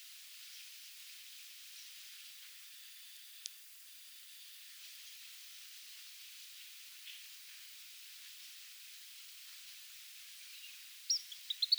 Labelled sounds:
Vermilion Flycatcher (Pyrocephalus obscurus)